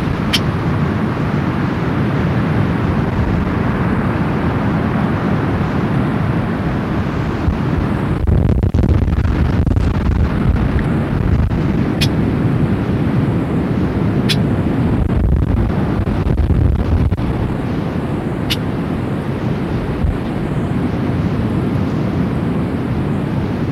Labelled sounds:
Bokikokiko (Acrocephalus aequinoctialis)
- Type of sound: song